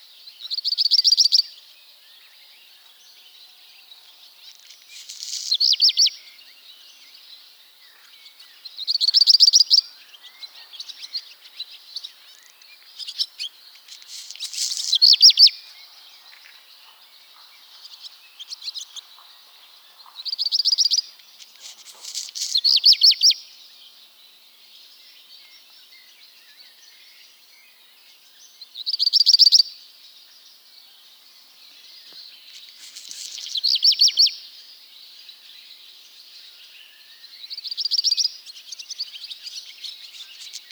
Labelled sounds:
Black Redstart (Phoenicurus ochruros)
- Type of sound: song